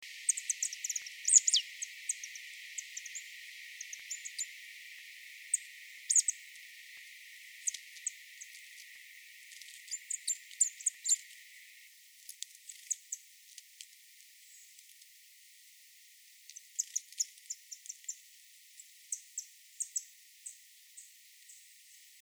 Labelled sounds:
Marsh Tit (Poecile palustris)
- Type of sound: call
- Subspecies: palustris
- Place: Lage Vuursche, Baarn, Netherlands
- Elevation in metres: 20
- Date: 2009-01-02 11:00